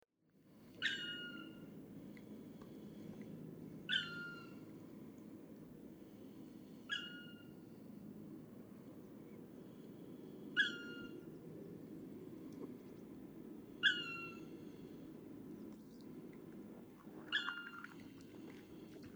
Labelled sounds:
Black Woodpecker (Dryocopus martius)
- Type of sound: call
- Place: Høsbjør, Ringsaker, County of Hedmark, Norway
- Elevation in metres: 150
- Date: 2019-02-07 15:23